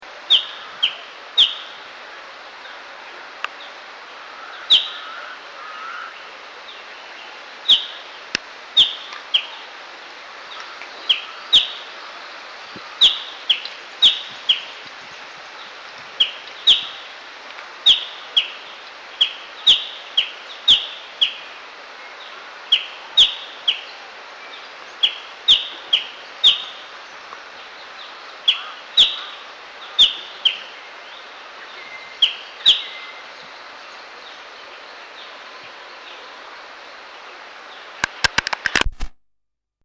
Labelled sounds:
Scarlet-chested Sunbird (Chalcomitra senegalensis)
- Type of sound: call
- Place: Ikoro site, Ruhengeri, Rwanda
- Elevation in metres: 1850
- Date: 2010-03-20 11:00